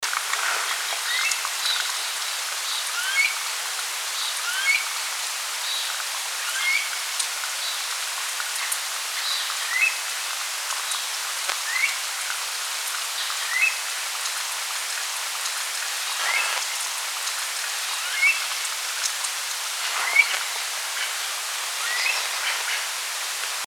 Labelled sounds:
Himalayan Monal (Lophophorus impejanus)
- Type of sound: call
- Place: Chele La, Haa, Bhutan
- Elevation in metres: 3800
- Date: 2019-11-18 06:33